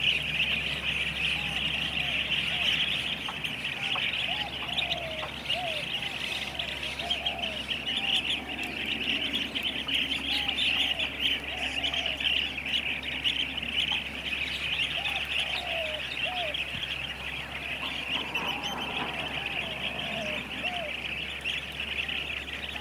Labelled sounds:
Blue-tailed Bee-eater (Merops philippinus)
- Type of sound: call